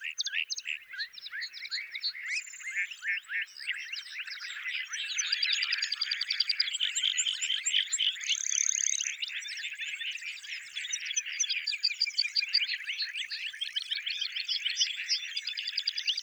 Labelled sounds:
Lark Bunting (Calamospiza melanocorys)